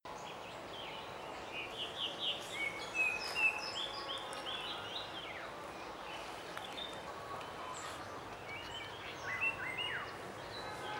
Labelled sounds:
Lesser Racket-tailed Drongo (Dicrurus remifer)
- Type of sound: song
- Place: Kumar Mangalam Park, Durgapur, Bardhaman, West Bengal, India
- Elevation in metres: 100
- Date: 2016-11-10 11:38